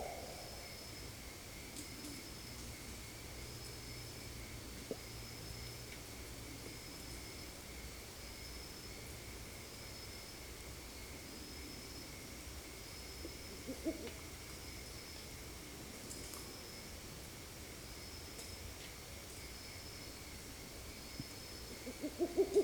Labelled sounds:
Black-banded Owl (Strix huhula)